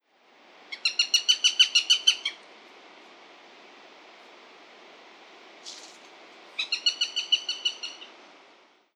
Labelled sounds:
Eurasian Sparrowhawk (Accipiter nisus)
- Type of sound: alarm call
- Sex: female
- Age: adult
- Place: Baggböle, Umeå, Västerbottens län, Sweden
- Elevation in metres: 10
- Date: 2022-07-06 08:00
- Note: Breeding site in tall mixed riverine forest. Unattended recording